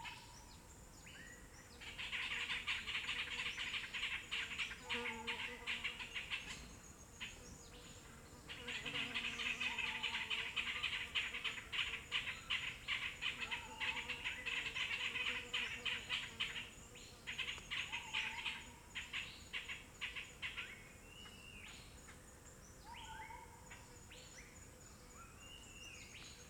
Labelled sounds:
Puff-throated Bulbul (Alophoixus pallidus)
- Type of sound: call